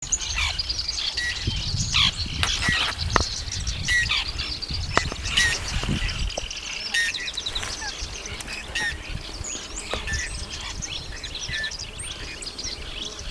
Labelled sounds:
Whiskered Tern (Chlidonias hybrida)
- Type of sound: alarm call, flight call
- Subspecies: javanicus
- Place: Spasskiy rayon, Primorskiy kray, Russian Federation
- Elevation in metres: 70
- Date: 2015-05-24 10:00